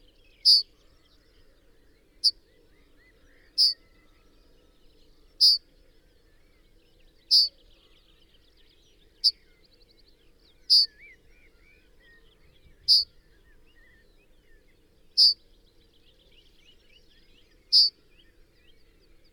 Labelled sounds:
Yellowhammer (Emberiza citrinella)